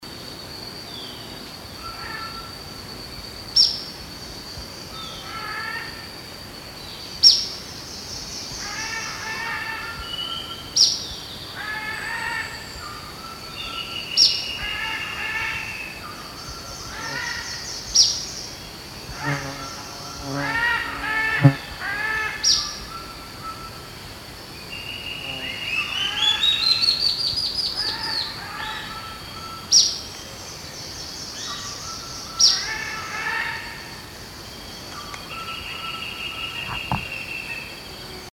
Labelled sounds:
Military Macaw (Ara militaris)
- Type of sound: flight call
- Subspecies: militaris
- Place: Napo: Napo Galeras, Ecuador
- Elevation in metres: 1175
- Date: 2005-10-01 06:30